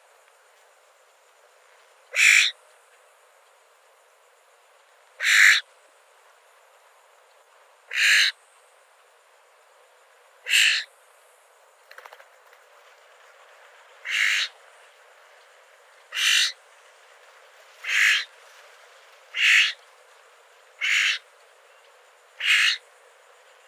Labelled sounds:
Florida Scrub Jay (Aphelocoma coerulescens)
- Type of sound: call